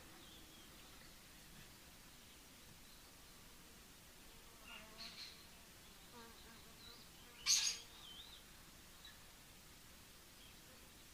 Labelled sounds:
Lesser Kestrel (Falco naumanni)